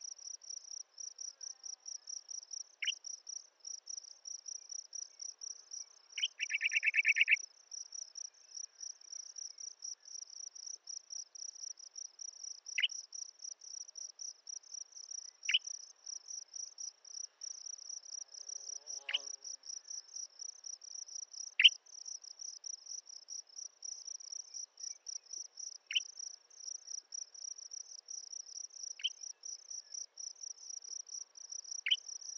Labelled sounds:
Western Meadowlark (Sturnella neglecta)
- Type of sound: call